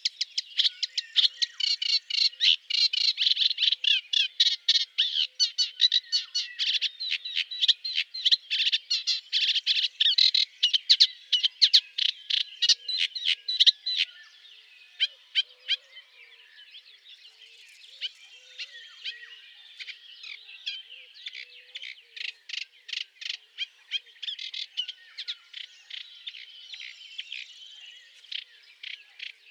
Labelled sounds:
Eurasian Reed Warbler (Acrocephalus scirpaceus)
- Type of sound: song